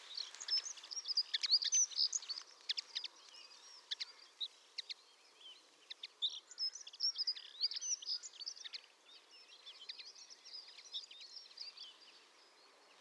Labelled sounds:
Common Linnet (Linaria cannabina)
- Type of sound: flight call
- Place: Moisson, Yvelines, Île-de-France, France
- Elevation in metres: 30
- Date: 2020-03-14 07:30